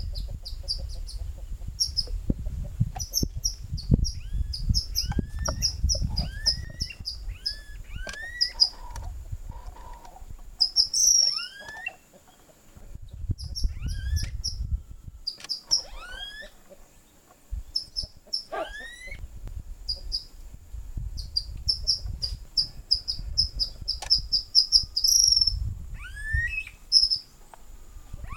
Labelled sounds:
White-throated Kingbird (Tyrannus albogularis)
- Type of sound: song